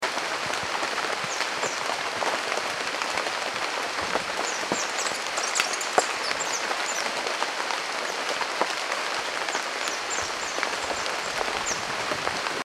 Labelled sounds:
Chapman's Bristle Tyrant (Pogonotriccus chapmani)
- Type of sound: call
- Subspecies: chapmani
- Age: adult
- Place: Uiramutã, State of Roraima, Brazil
- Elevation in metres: 1600
- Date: 2019-12-14 07:00